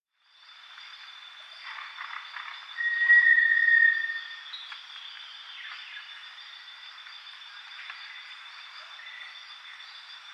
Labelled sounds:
Little Tinamou (Crypturellus soui)
- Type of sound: song
- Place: Pantiacolla Lodge, Madre de Dios, Peru
- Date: 2009-07-28 06:00
- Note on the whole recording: ID certainty 100%. (Archiv. tape 545 side A track 110 seq. A)